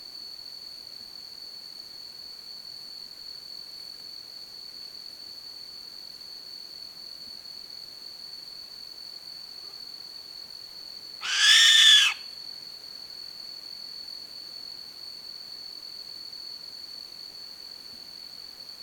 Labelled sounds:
Eastern Barn Owl (Tyto javanica)